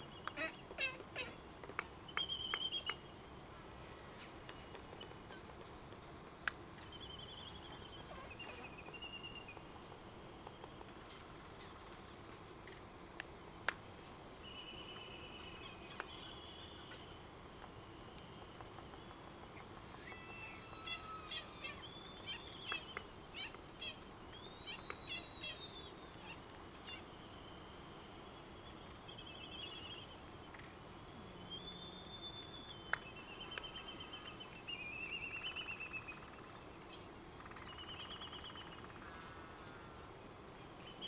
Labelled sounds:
Laysan Albatross (Phoebastria immutabilis)